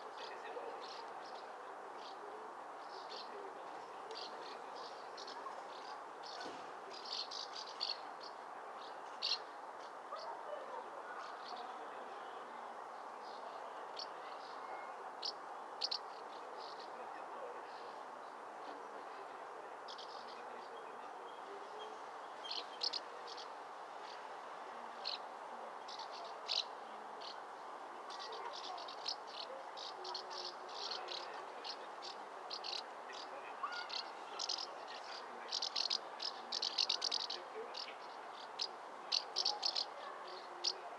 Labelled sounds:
Common House Martin (Delichon urbicum)
- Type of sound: flight call